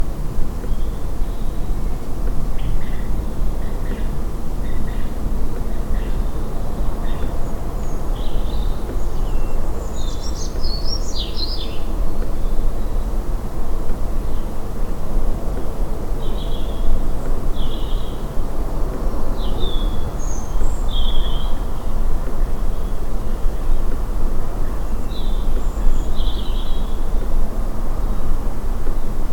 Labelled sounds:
Common Quail (Coturnix coturnix)
- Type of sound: nocturnal flight call
- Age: adult
- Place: Great Britain (near Shirley), West Midlands, England, United Kingdom
- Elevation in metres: 130
- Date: 2023-04-29 02:42
- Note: +10 gain applied to this recording of a Quail migrating over a suburban garden: the main songster in the piece is a resident European Robin which began its dawn chorus at 01:30. The Quails 'wet my lips' call can be clearly heard with a second group of calls just about audible as the bird departs